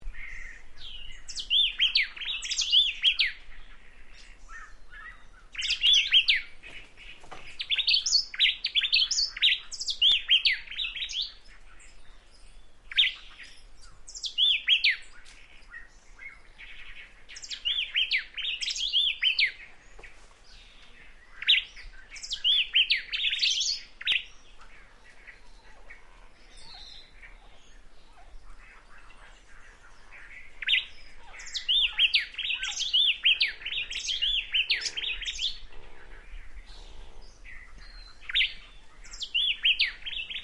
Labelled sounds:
Superciliated Wren (Cantorchilus superciliaris)
- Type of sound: song
- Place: Chaparri Lodge, Lambayeque, Peru
- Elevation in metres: 440
- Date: 2011-05-10 10:12
- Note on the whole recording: fragments of song (calls?) mixed in with fuller song bursts